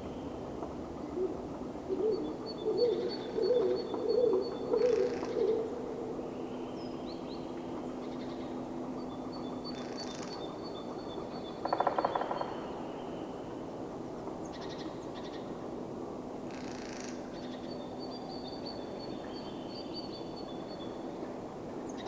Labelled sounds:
Stock Dove (Columba oenas)
- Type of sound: song